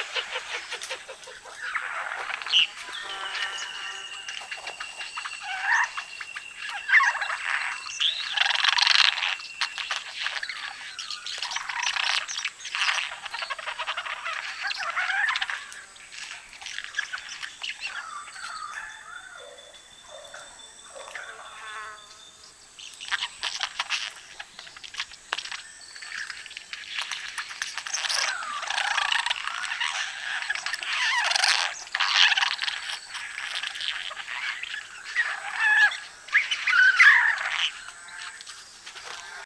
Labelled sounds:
Regent Bowerbird (Sericulus chrysocephalus)
- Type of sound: song